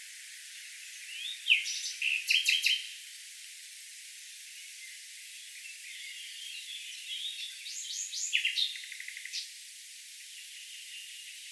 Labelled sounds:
Common Nightingale (Luscinia megarhynchos)
- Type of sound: song